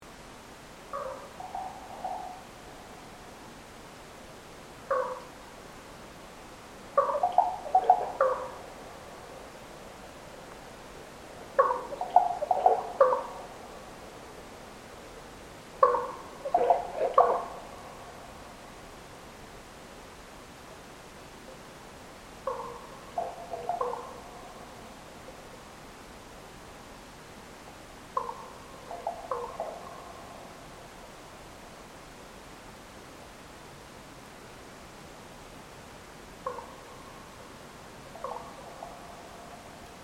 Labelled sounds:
Northern Raven (Corvus corax)
- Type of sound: call
- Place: Tyresta Nationalpark, Sweden
- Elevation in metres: 70
- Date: 2018-02-20 07:00
- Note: SNR 37dB(ISO/ITU)